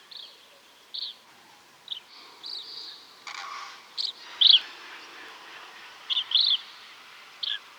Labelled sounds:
Common Crane (Grus grus)
- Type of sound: nocturnal flight call
- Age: juvenile
- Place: Radonvilliers, Aube, Grand Est, France
- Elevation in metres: 140
- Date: 2022-01-01 00:00